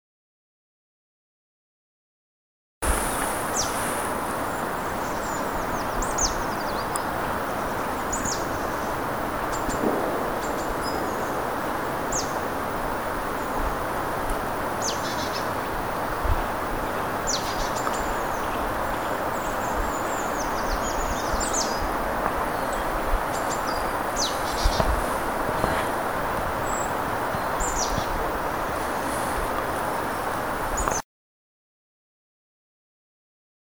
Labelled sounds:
Marsh Tit (Poecile palustris)
- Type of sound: call
- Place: Berlin, Berlin, Germany
- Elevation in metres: 40
- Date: 2020-01-02 10:00